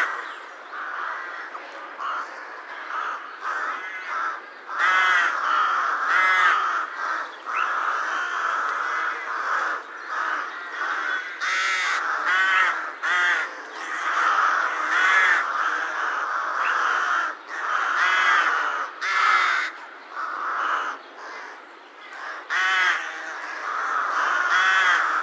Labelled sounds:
Rook (Corvus frugilegus)
- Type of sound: call